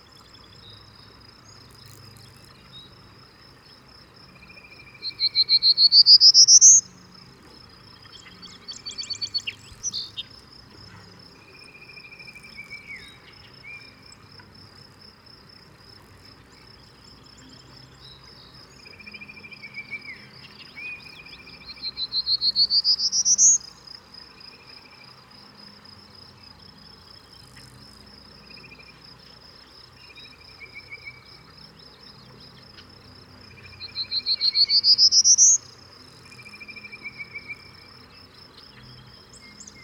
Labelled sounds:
Prairie Warbler (Setophaga discolor)
- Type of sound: song